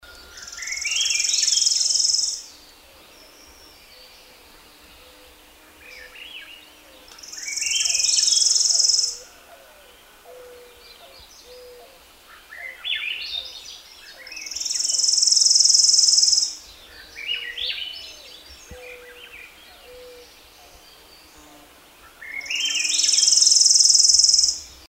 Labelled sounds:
Worm-eating Warbler (Helmitheros vermivorum)
- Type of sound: song
- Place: Foothills Parkway, Walland, Tennessee, United States
- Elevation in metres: 1000
- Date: 2012-05-06
- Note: Singing from mixed deciduous and Rhododendron cover at mid canopy